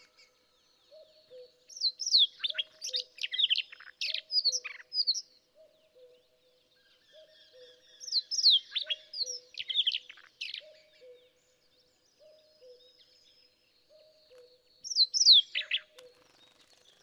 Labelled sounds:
Siberian Rubythroat (Calliope calliope)
- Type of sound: song